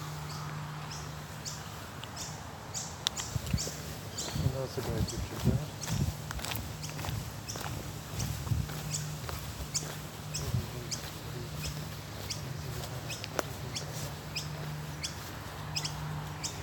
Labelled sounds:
Noisy Miner (Manorina melanocephala)
- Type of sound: begging call